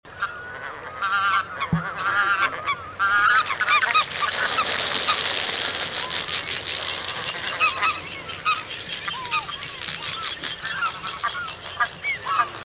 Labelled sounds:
Lesser White-fronted Goose (Anser erythropus)
- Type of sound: alarm call, call, flight call
- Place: Udale, Ros an Ear, Na Gàidhealtachd, Scotland, United Kingdom
- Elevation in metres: 0
- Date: 2022-04-24 17:32